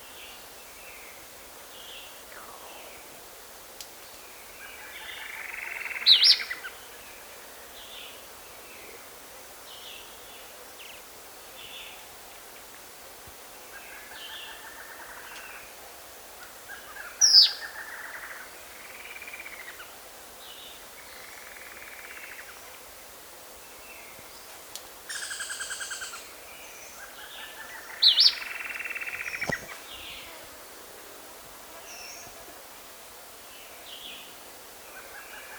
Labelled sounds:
Greenish Elaenia (Myiopagis viridicata)
- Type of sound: song